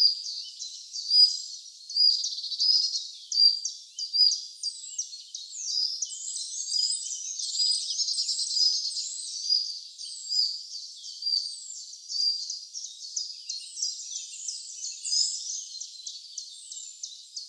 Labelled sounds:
Collared Flycatcher (Ficedula albicollis)
- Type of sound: call